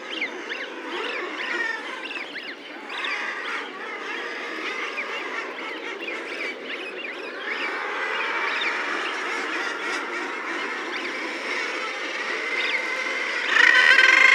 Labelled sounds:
Common Murre (Uria aalge)
- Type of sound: call